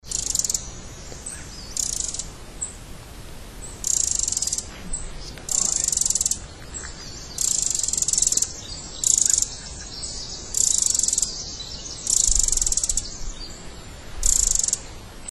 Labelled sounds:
Pacific Wren (Troglodytes pacificus)
- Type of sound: call
- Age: juvenile
- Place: East Sooke Park, Vancouver Island, British Columbia, Canada
- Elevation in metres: 110
- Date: 2011-06-18 11:00